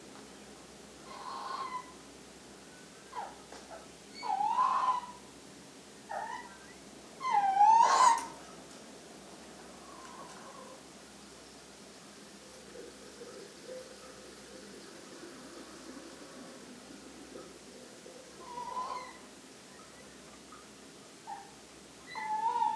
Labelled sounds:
Tawny Owl (Strix aluco)
- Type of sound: call
- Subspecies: sylvatica
- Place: Knott End-on-Sea, Fylde, Lancashire, England, United Kingdom
- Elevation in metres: 0
- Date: 2015-10-19 03:00